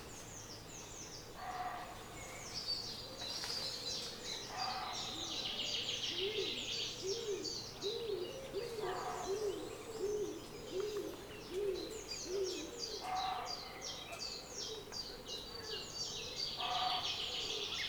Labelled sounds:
Stock Dove (Columba oenas)
- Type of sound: song